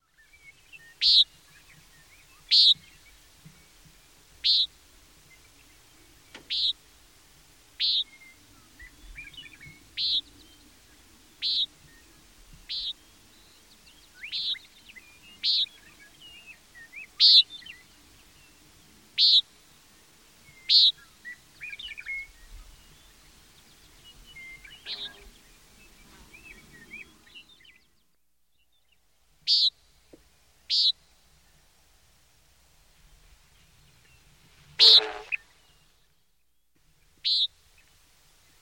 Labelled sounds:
Common Nighthawk (Chordeiles minor)
- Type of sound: call
- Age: adult
- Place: Okanagan-Similkameen D (near Cawston), Okanagan-Similkameen, British Columbia, Canada
- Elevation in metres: 550
- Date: 1983-06-14 07:00